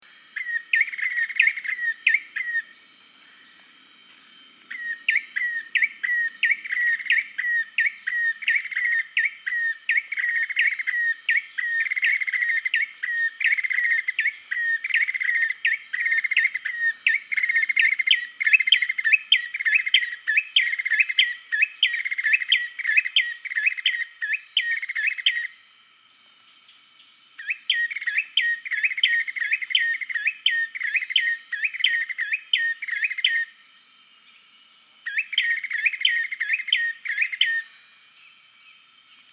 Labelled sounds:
Rufous-tailed Tailorbird (Orthotomus sericeus)
- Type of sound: song
- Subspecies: hesperius
- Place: Johor, Panti Forest Reserve, Bunker Trail, c.1km, Malaysia
- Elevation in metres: 30
- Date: 2013-03-23 08:30